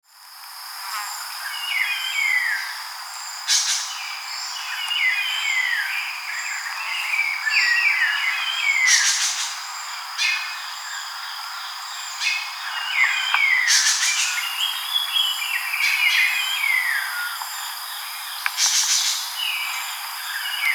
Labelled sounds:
Honeyguide Greenbul (Baeopogon indicator)
- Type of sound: song
- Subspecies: indicator
- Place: Zimmerman Plot, Kakamega Forest, Kenya
- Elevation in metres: 1600
- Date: 2017-03-29 15:50